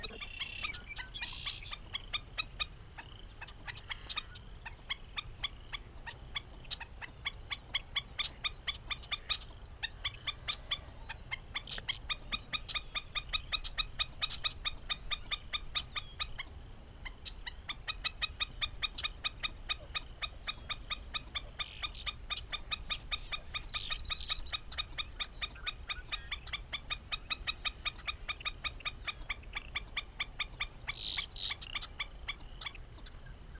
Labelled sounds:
Black-necked Stilt (Himantopus mexicanus)
- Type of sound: alarm call, call
- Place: Hay Lake, North End, Glacier County, Montana, United States
- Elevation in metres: 1200
- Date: 2015-05-23 13:49